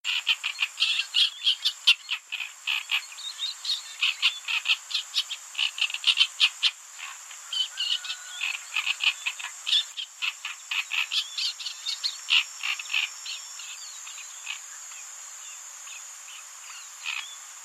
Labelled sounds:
Great Reed Warbler (Acrocephalus arundinaceus)
- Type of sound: song
- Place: Bathurst, Eastern Cape, South Africa
- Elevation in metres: 240
- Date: 2015-12-29 09:58